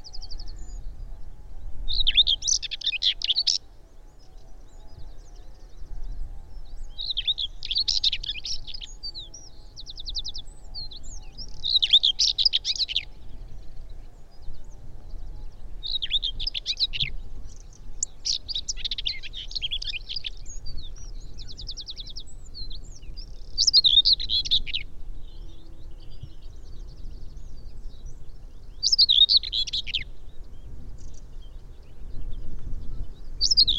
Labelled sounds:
Common Whitethroat (Curruca communis)